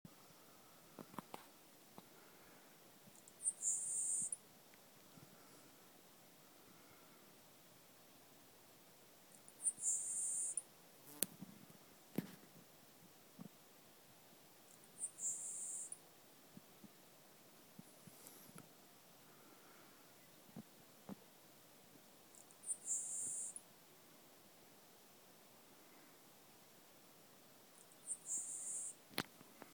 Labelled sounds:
LeConte's Sparrow (Ammospiza leconteii)
- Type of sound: song
- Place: Revelstoke, Columbia-Shuswap, British Columbia, Canada
- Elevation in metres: 440
- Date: 2016-05-31 07:00
- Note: Original recording (converted from .m4v to .mp3) Habitat: dry, open willow scrub/grassland Behavior: singing periodically from willows; would disappear between singing bouts presumably to forage low in shrubs/grass Plumage/field marks: Defined brownish streaks on flanks, small bill, small grayish auricular patch. Pale buffy/orange face and throat. Brownish streaks on neck. Sex: Male Age: Adult